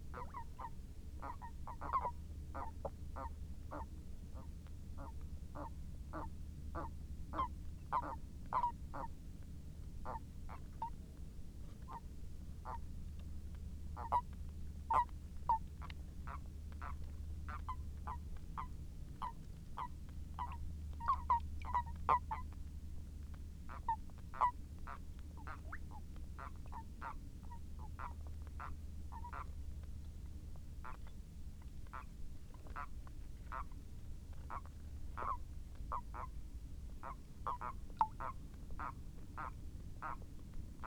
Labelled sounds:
Common Toad (Bufo bufo)
- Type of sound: advertisement call